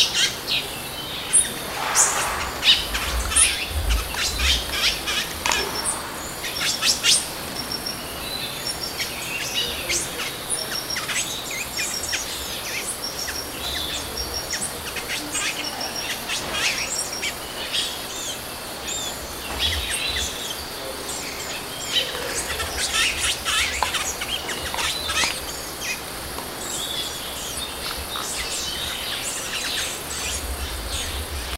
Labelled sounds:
Scarlet-rumped Tanager (Ramphocelus passerinii)
- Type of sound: call